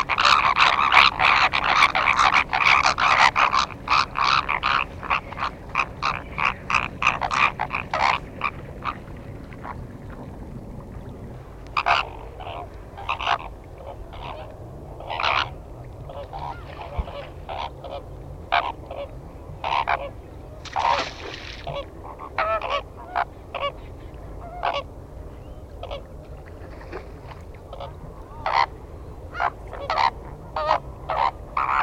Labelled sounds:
Greater Flamingo (Phoenicopterus roseus)
- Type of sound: call